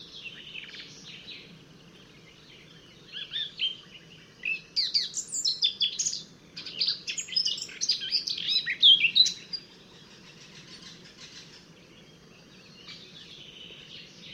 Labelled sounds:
Eurasian Blackcap (Sylvia atricapilla)
- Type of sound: song